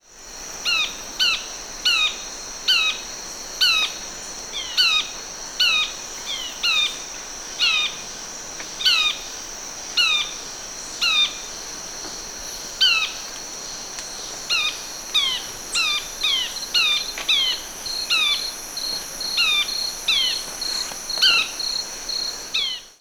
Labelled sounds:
Dusky-chested Flycatcher (Myiozetetes luteiventris)
- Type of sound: call
- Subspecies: luteiventris
- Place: Arutam community, Ecuador
- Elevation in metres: 950
- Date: 2015-02-12 18:30
- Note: Two birds calling at dusk. Sennheiser ME66 + K6 + FEL 3.5 MX + Sony PCM-M10; fade in/out with Audacity